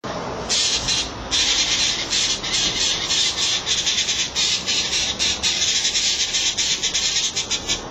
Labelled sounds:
San Blas Jay (Cyanocorax sanblasianus)
- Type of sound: call
- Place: Puerto Vallarta, Jalisco, Mexico
- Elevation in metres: 0
- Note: family at a feeder (traffic and ocean in background)